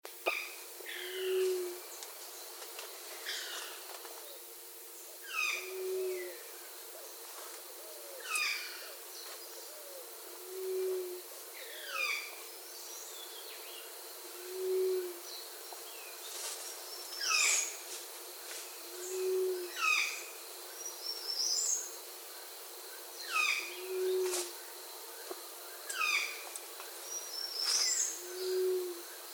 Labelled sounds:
Chiriqui Quail-Dove (Zentrygon chiriquensis)
- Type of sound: song
- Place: Monteverde, Costa Rica
- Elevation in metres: 1200
- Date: 2001-03-28 09:00
- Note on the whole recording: Natural song from ground in semi-humid forest